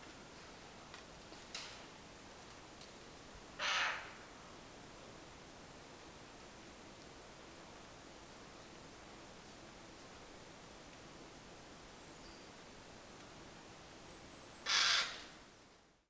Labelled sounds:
Eurasian Jay (Garrulus glandarius)
- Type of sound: call